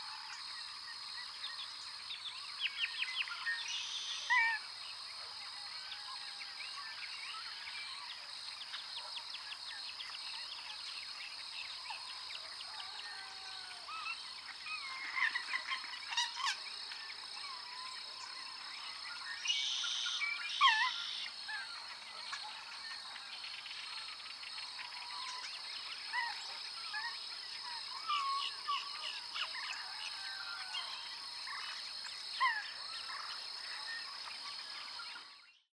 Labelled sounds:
Sora (Porzana carolina)
- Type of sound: call